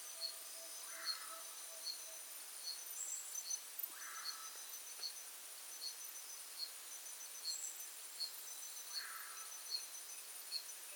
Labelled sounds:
Tawny-bellied Screech Owl (Megascops watsonii)
- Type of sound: song